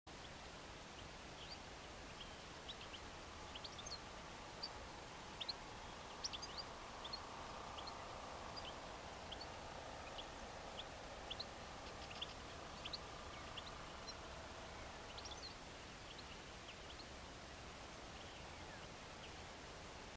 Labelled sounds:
European Goldfinch (Carduelis carduelis)
- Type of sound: flight call
- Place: arroyo algarbe, hinojos, huelva, andalucía, Spain
- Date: 2015-11-27
- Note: El lugar es un arroyo, ahora seco, en el que hay todo un mosaico de ecosistemas. La mayor parte de la cobertura vegetal originaria ha sido eliminada pero todavía quedan algunas zonas de eneal, tarajal y bosquetes de álamos enormes. Más lejos hay manchas de cultivos, pinares, incluso algunos bosques de quercíneas